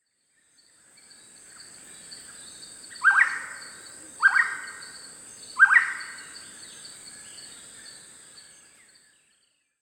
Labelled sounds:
Hornbill Friarbird (Philemon yorki)
- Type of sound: call
- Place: Daintree National Park (near Kimberley), Queensland, Australia
- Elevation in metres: 160
- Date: 2013-11-02 06:00
- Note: Dawn calls